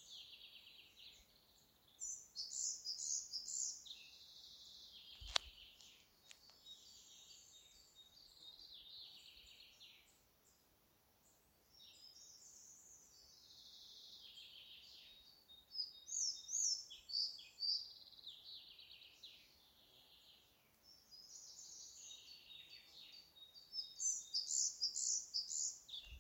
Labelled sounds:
Collared Flycatcher (Ficedula albicollis)
- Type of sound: song